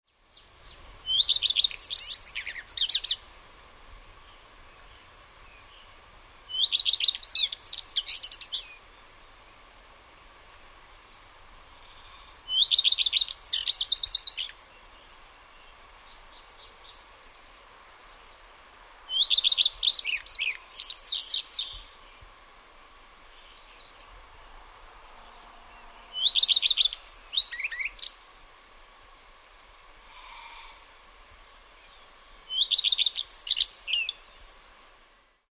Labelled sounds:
Common Redstart (Phoenicurus phoenicurus)
- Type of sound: song
- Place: Glen Brerachan, Perth and Kinross, Scotland, United Kingdom
- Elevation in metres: 280
- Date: 2016-06-08 07:55
- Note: Singing from open birch woodland